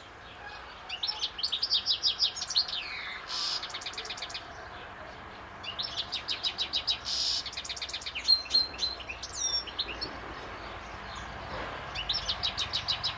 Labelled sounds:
European Goldfinch (Carduelis carduelis)
- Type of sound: song